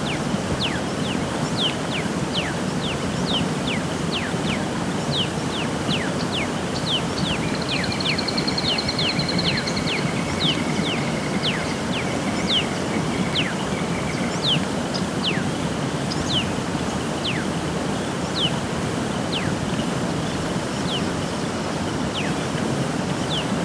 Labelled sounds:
Black-chested Mountain Tanager (Cnemathraupis eximia)
- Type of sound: dawn song